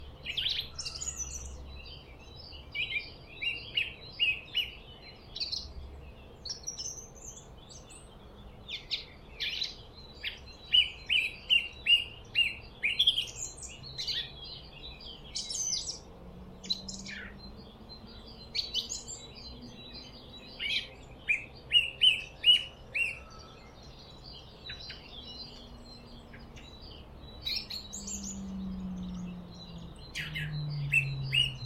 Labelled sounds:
Song Thrush (Turdus philomelos)
- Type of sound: song
- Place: Poitiers, Vienne, Nouvelle-Aquitaine, France
- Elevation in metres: 100
- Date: 2020-03-23 07:00